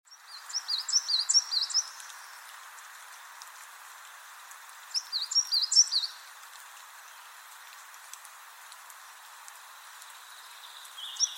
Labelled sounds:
Coal Tit (Periparus ater)
- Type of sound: song
- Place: Sete Fontes, São Victor (near Braga) Braga, Portugal
- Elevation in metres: 220
- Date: 2022-05-31 08:53
- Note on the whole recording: Rain